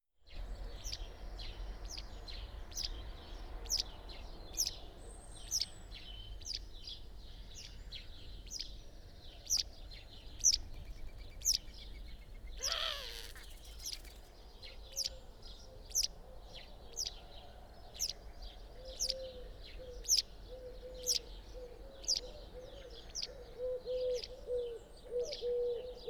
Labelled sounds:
White Wagtail (Motacilla alba)
- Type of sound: call
- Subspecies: yarrellii
- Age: adult
- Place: Ryedale District (near Helperthorpe), North Yorkshire, England, United Kingdom
- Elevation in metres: 80
- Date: 2020-05-28 06:16
- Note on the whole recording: Pied wagtail call ... dpa 4060s in parabolic to MixPre3 ... not edited ... background noise